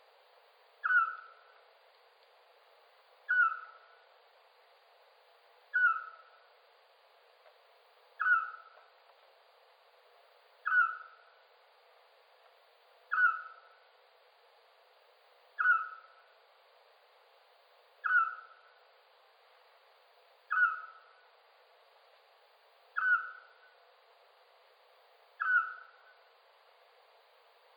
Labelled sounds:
Eurasian Scops Owl (Otus scops)
- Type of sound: song